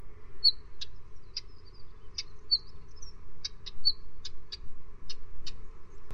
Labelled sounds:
Northern Wheatear (Oenanthe oenanthe)
- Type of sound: alarm call
- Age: juvenile
- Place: Carne, Wexford, County Wexford, Ireland
- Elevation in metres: 0
- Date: 2022-09-18 17:00
- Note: Observed giving alarm call while defending small feeding patch from other birds